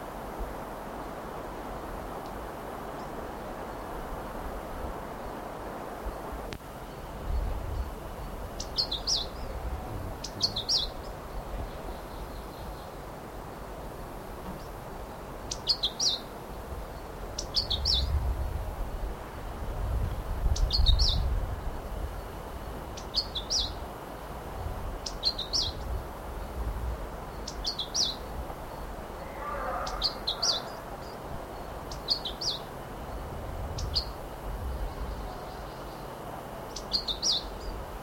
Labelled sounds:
Claudia's Leaf Warbler (Phylloscopus claudiae)
- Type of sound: song